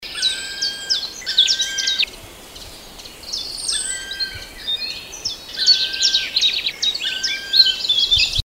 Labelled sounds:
Black Woodpecker (Dryocopus martius)
- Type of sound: call
- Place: Domaine du Rey, Lignairolles, France
- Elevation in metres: 300
- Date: 2011-05-12
- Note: several species in the foreground cut out so space between calls is shortened. Calling from mature forest surrounding a cut clearing